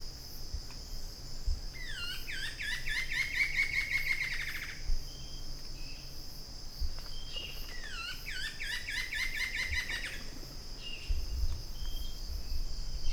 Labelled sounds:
Common Paradise Kingfisher (Tanysiptera galatea)
- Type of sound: song
- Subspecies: doris
- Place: Morotai, Indonesia
- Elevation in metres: 65
- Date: 2016-09-27